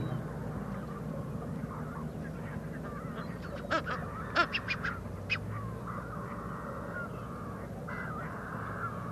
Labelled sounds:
Kelp Goose (Chloephaga hybrida)
- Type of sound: call
- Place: Porvenir, Tierra del Fuego, XII Region, Chile
- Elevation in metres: 20
- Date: 2015-04-15 08:30